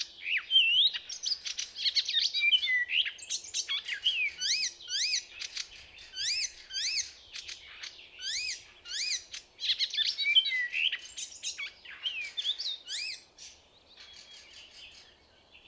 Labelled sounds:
Icterine Warbler (Hippolais icterina)
- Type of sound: song